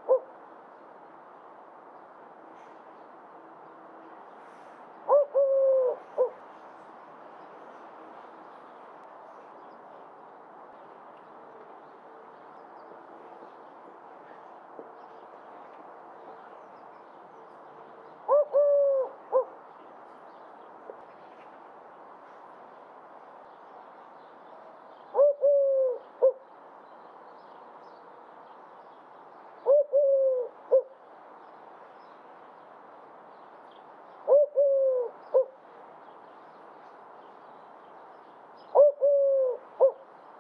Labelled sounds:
Eurasian Collared Dove (Streptopelia decaocto)